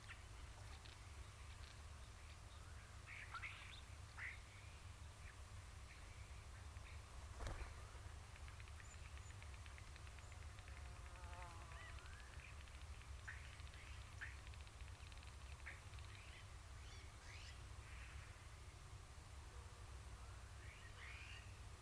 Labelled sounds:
Iberian Magpie (Cyanopica cooki)